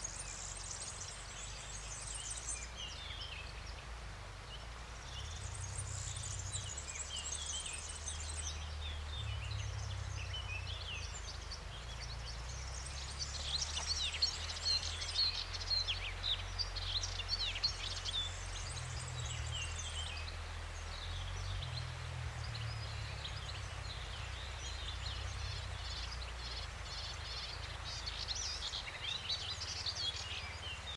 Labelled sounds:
Melodious Warbler (Hippolais polyglotta)
- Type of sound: song